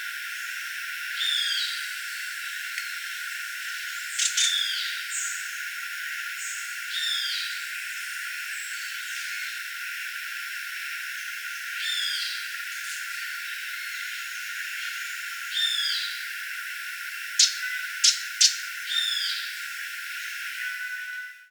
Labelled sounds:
Wedge-billed Woodcreeper (Glyphorynchus spirurus)
- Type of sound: call